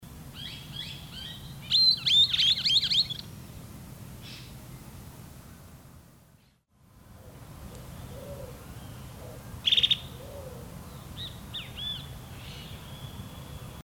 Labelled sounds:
Narrow-billed Woodcreeper (Lepidocolaptes angustirostris)
- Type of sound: call, song
- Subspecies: praedatus
- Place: Córdoba: Embalse, Argentina
- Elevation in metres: 537
- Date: 2015-02-05 18:30
- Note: Park with exotic eucalyptus and conifer trees